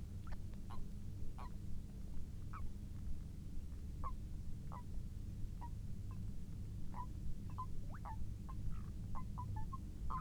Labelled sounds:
Common Toad (Bufo bufo)
- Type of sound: advertisement call